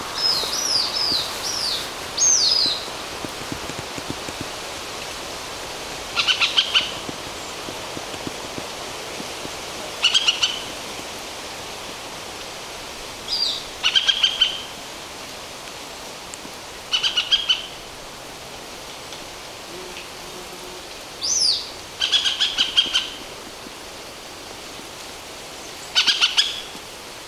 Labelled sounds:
Hen Harrier (Circus cyaneus)
- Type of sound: alarm call, begging call
- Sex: female
- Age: adult, nestling
- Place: Plan d'eau de Sougé (near Sougé), Loir-et-Cher, Centre-Val de Loire, France
- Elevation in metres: 60
- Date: 2022-07-15 17:00
- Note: cri d'alarme de la femelle et quémande des jeunes